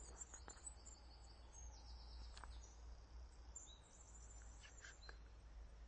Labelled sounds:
Eurasian Wren (Troglodytes troglodytes)
- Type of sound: song
- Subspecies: troglodytes
- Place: Gmina Kęty (near Kęty), Powiat oświęcimski, Małopolskie, Poland
- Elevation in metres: 280
- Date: 2021-04-30 19:40